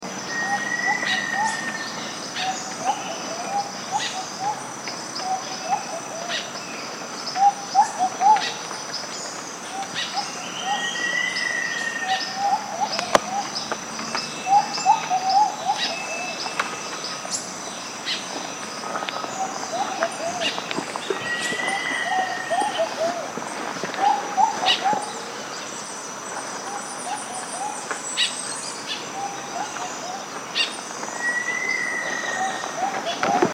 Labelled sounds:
Little Tinamou (Crypturellus soui)
- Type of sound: song
- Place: Las Esquinas Rainforest Lodge, Puntarenas, Costa Rica
- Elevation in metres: 260
- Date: 2012-08-14 08:00